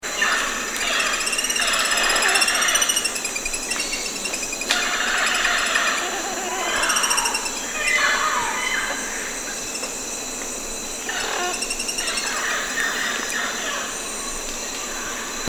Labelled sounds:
Pink-throated Becard (Pachyramphus minor)
- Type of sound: canto
- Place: Mutum - Transecto 7 - ME, Porto Velho-RO, Rondônia, Brazil
- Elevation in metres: 240
- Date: 2015-10-26 06:25
- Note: habitat:Amazônia - Terra Firme; recorder:Sony PCM-M10; microphone:Sennheiser ME-066; volume setting:6.; weather:Nublado